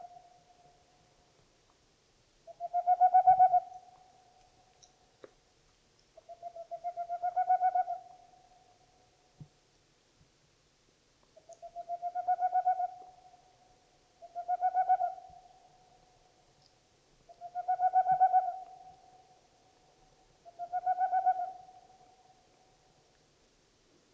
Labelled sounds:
Boreal Owl (Aegolius funereus)
- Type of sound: song